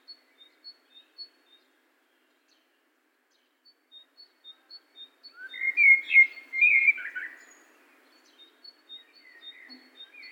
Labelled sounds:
Common Blackbird (Turdus merula)